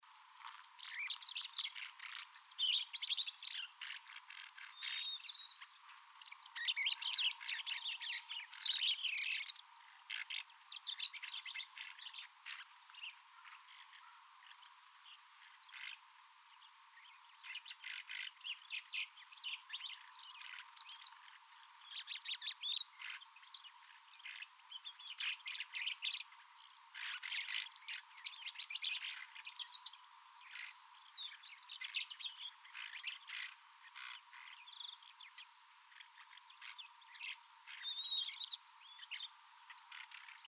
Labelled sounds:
Lark Sparrow (Chondestes grammacus)
- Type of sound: song
- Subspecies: strigatus
- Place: Rodeo, Hidalgo County, New Mexico, United States
- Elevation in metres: 1200
- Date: 2008-12-21 09:15
- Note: wintering birds giving growling song chorus; Individual No 4